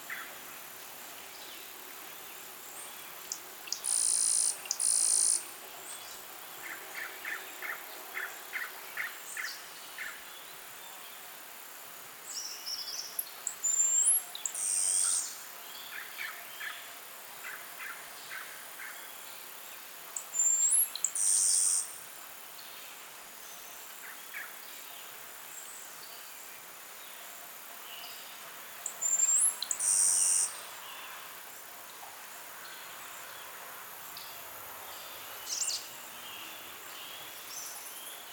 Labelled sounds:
Yellow-browed Sparrow (Ammodramus aurifrons)
- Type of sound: song